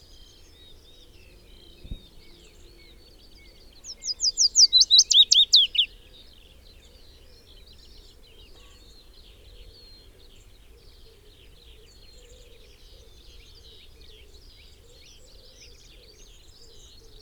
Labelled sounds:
Willow Warbler (Phylloscopus trochilus)